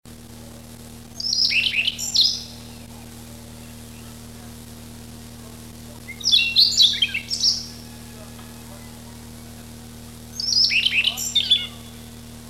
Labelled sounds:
Siberian Rubythroat (Calliope calliope)
- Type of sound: song
- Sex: male
- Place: Irkutsky District, Irkutskaya oblast', Russian Federation
- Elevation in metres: 600
- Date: 1991-07-06 21:00
- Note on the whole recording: Record is not edited. 3 series combined